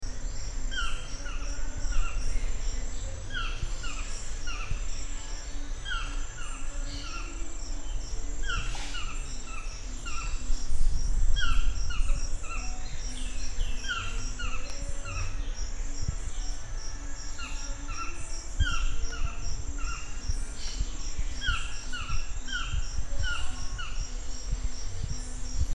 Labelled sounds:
Yellow-throated Toucan (Ramphastos ambiguus)
- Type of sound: song
- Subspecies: swainsonii
- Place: El canon del Rio Claro, Antioquia, Colombia
- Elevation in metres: 600
- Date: 2008-02-04 07:45